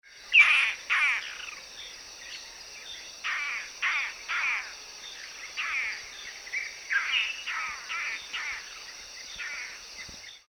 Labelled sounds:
Broad-billed Roller (Eurystomus glaucurus)
- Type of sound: call
- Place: Kasanka National Park, Zambia
- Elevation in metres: 1200
- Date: 2021-12-01
- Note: flying overhead